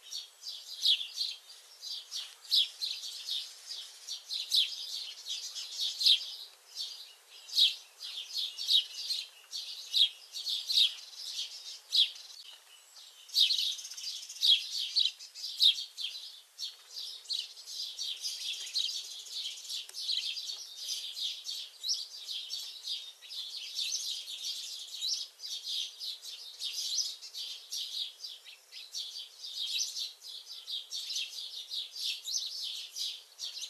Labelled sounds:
House Sparrow (Passer domesticus)